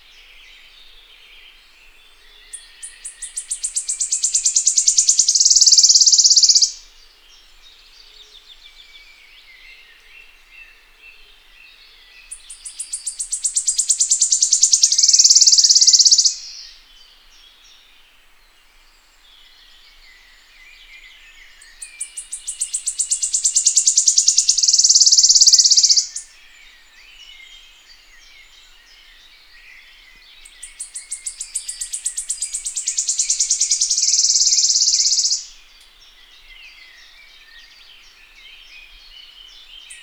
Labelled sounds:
Wood Warbler (Phylloscopus sibilatrix)
- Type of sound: song